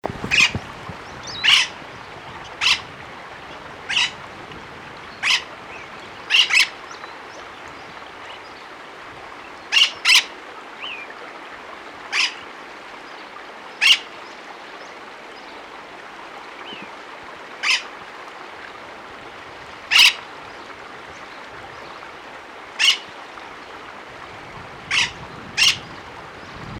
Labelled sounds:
Austral Parakeet (Enicognathus ferrugineus)
- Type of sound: call
- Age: adult
- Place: El Chaltén, Lago Argentino Department, Santa Cruz, Argentina
- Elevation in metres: 420
- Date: 2020-01-07 17:00